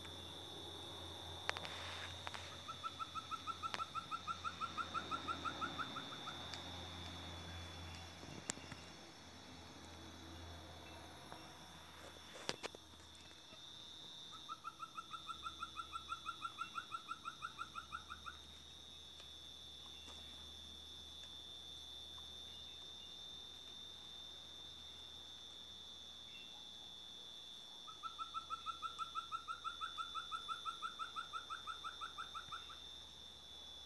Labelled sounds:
Pacific Pygmy Owl (Glaucidium peruanum)
- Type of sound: song